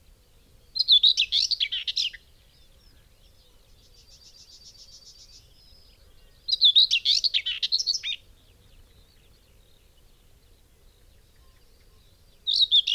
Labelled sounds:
Common Whitethroat (Curruca communis)